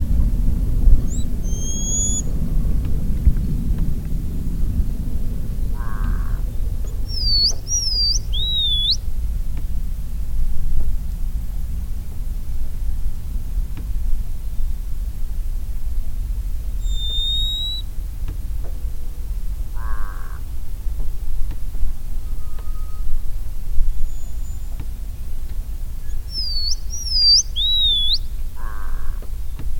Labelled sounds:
Short-clawed Lark (Certhilauda chuana)
- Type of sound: call
- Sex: male
- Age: adult
- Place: Moletji (near Ga-Kolopo), Central, Limpopo, South Africa
- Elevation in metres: 1100
- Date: 2011-04-21 10:30
- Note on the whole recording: A male calling territorial call in Vachellia Savannah scrub in a rural environment characterized by rural subsistence farming practices. Another Short-clawed Lark male is calling in the distance. Pied Crow can be heard too, first call at 6 s